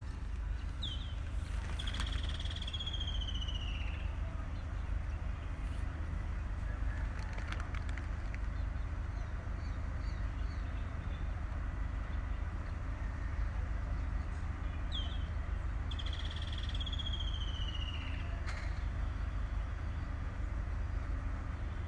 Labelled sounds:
Woodland Kingfisher (Halcyon senegalensis)
- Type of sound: song
- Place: Freetown, Western Area Urban, Western Area, Sierra Leone
- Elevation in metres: 90
- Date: 2017-04-10 09:20
- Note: I didn't modify the recording except to trim additional birdsongs off the ends. I have not heard this song before or since in our area (hillside, urban). April comes just at the end of the dry season in Freetown